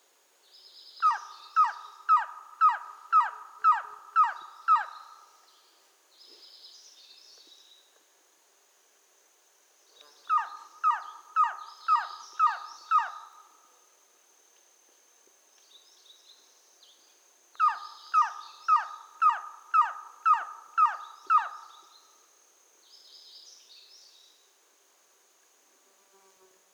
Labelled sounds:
Mountain Trogon (Trogon mexicanus)
- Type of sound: song